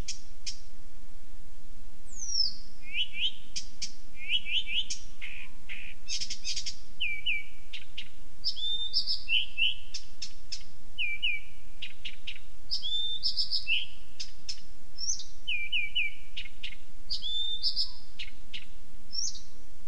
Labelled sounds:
Blyth's Reed Warbler (Acrocephalus dumetorum)
- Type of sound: song